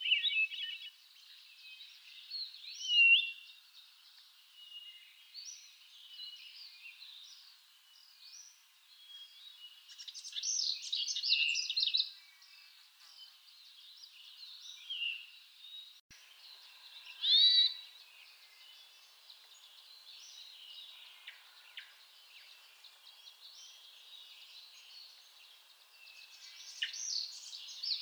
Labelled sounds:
Hermit Thrush (Catharus guttatus)